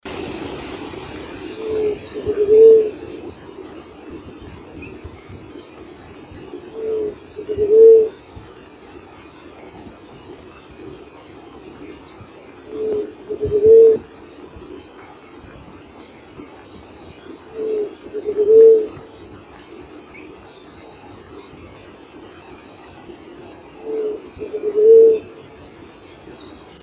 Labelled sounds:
Yungas Dove (Leptotila megalura)
- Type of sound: song
- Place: Lesser, Salta, Argentina
- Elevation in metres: 1700
- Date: 2007-01-19 09:20